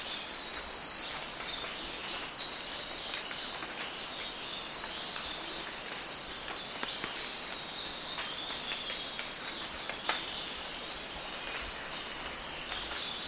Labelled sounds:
Sulawesi Bush Warbler (Locustella castanea)
- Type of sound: song
- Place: Gunung Ambang, Sulawesi, Indonesia
- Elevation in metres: 1300
- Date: 2013-09-24 08:30